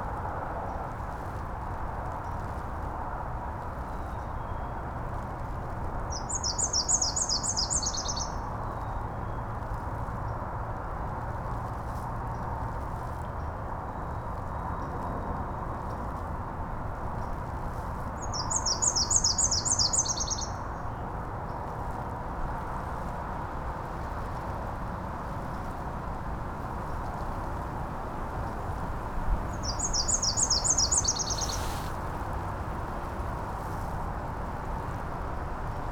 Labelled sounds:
Nashville Warbler (Leiothlypis ruficapilla)
- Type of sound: song